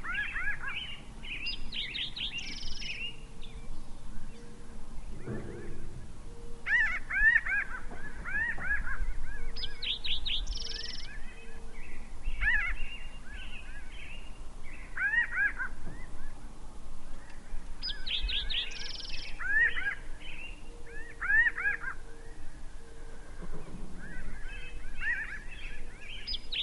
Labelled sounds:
Pinyon Jay (Gymnorhinus cyanocephalus)
- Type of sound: song